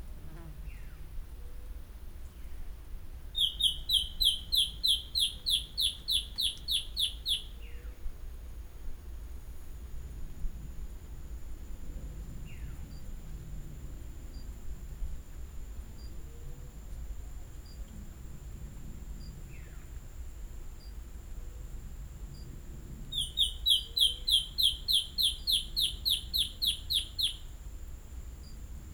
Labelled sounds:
Bare-crowned Antbird (Gymnocichla nudiceps)
- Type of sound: song